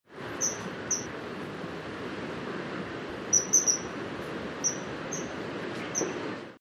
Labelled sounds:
Cerulean Kingfisher (Alcedo coerulescens)
- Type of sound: alarm call
- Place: Gerokgak, Buleleng, Bali, Indonesia
- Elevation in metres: 0
- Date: 2009-07-25 14:30
- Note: recorded on the beach, sound of waves in the background